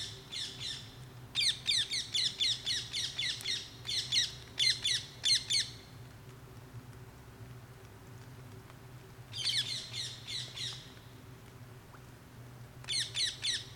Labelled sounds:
Rose-ringed Parakeet (Psittacula krameri)